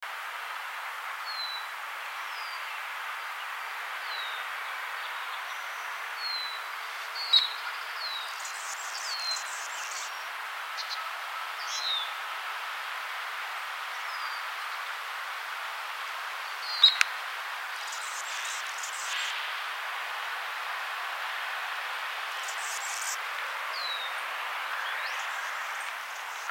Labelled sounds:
Anna's Hummingbird (Calypte anna)
- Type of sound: song, display fight with song and boom
- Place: Willamette Bluff, North Portland, Multnomah County, Oregon, United States
- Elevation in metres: 50
- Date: 2019-02-20 15:00